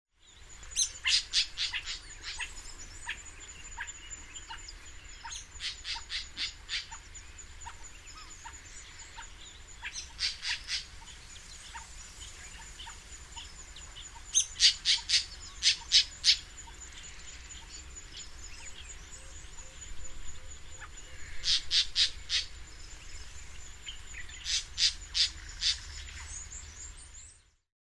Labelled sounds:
Northern Puffback (Dryoscopus gambensis)
- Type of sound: call
- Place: Murchison falls National Park, Uganda
- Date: 2022-06-16 08:00